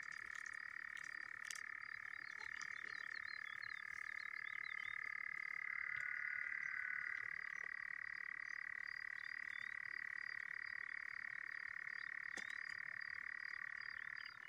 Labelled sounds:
Long-tailed Nightjar (Caprimulgus climacurus)
- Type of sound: song